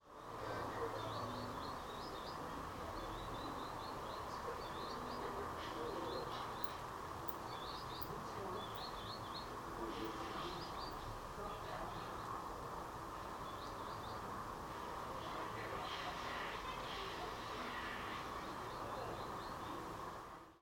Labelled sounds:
Green Sandpiper (Tringa ochropus)
- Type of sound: nocturnal flight call
- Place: Norwich, Norfolk, England, United Kingdom
- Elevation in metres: 10
- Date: 2021-08-15 21:20